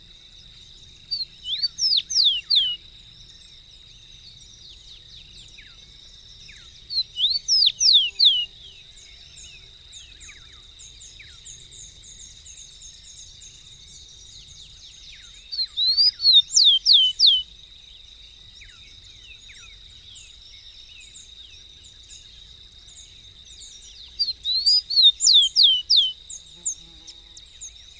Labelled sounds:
Rufous-collared Sparrow (Zonotrichia capensis)
- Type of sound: song
- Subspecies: matutina
- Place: Poções, State of Bahia, Brazil
- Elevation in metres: 900
- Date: 2022-12-20 5:50